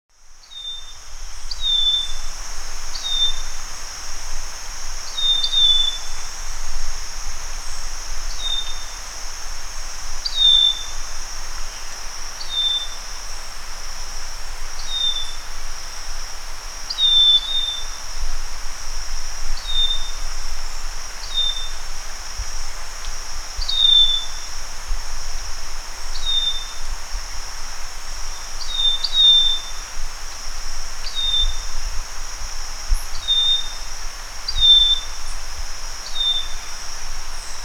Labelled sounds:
Chestnut-breasted Chlorophonia (Chlorophonia pyrrhophrys)
- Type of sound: call
- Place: Montezuma Peak Road, Pueblo Rico, Risaralda, W Andes - Tatama National Park, Colombia
- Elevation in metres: 1800